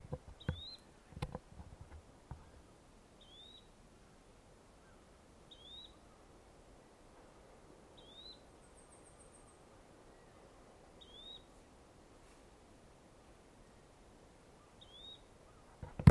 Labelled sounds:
Yellow-bellied Flycatcher (Empidonax flaviventris)
- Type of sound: call
- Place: Bon Portage Island (near Shag Harbour), Shelburne County, Nova Scotia, Canada
- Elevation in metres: 3
- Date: 2017-06-01 13:00
- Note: Zoom H2n